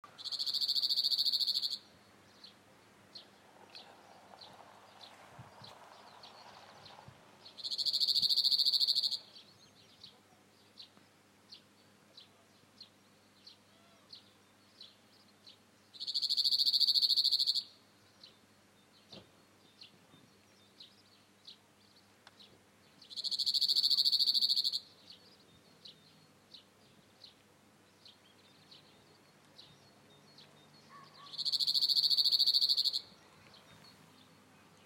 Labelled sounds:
Cirl Bunting (Emberiza cirlus)
- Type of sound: song
- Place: Našice, Općina Našice, Osječko-baranjska županija, Croatia
- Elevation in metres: 140
- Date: 2018-04-08 17:00
- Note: Adult male, singing in low bushes and short tree, near open field. The bird reacted on a short playback, got very close and was singing loudly. This is the first record of this species in city of Našice, and 3rd (or 4th) known for eastern Croatia so far